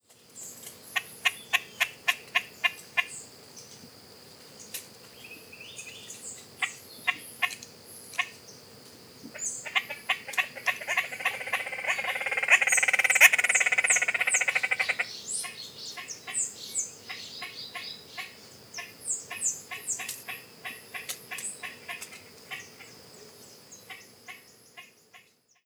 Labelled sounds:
Henna-capped Foliage-gleaner (Clibanornis rectirostris)
- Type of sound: call, song
- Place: Pompéu, Pompéu, Minas Gerais, Brazil
- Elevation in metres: 700
- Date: 2022-09-11 09:30